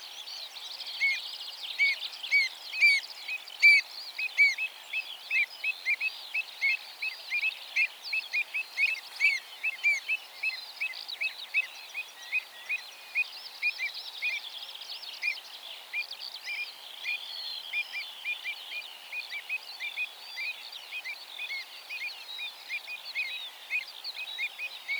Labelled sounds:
Pied Avocet (Recurvirostra avosetta)
- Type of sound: alarm call